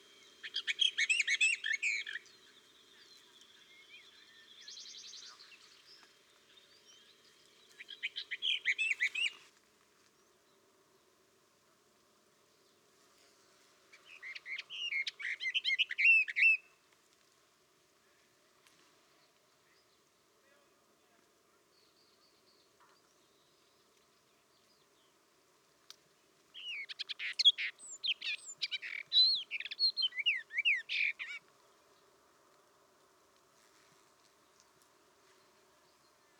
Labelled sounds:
Western Orphean Warbler (Curruca hortensis)
- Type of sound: song
- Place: Leucate, Aude, Languedoc-Roussillon, France
- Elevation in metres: 40
- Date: 2021-05-12 07:00